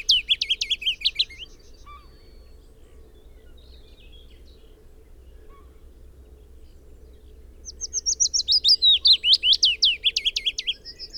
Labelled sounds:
Willow Warbler (Phylloscopus trochilus)
- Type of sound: song